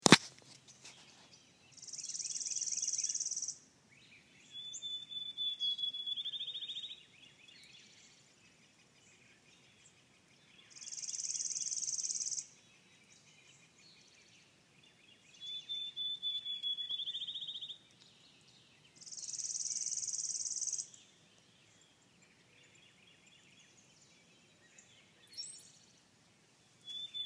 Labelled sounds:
Field Sparrow (Spizella pusilla)
- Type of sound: song
- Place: Tama (near Burlington), Des Moines, Iowa, United States
- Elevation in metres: 220
- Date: 2016-04-19 10:00
- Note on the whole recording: The bird was perched about 10ft high in an eastern red cedar and alternating songs with a nearby Chipping Sparrow in a large white pine, both in a mowed grass yard at the edge of an extensive tall grass prairie. At first it seems as though they might be countersinging with each other but later in the recording you can hear another Chipping Sparrow in the background that the close one is really countersinging with. Both birds were about 20' from me. The Field Sparrow sings at 0:04, 0:15, 0:26, 0:39, and 0:51